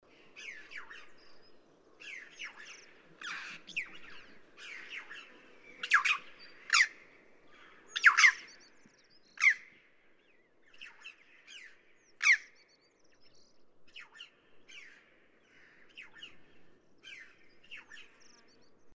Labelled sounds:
Red-billed Chough (Pyrrhocorax pyrrhocorax)
- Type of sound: call
- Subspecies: centralis
- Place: Bayankhongorijn Khukh Nuur peak, Mongolia
- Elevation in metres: 3100
- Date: 2013-06-03 10:19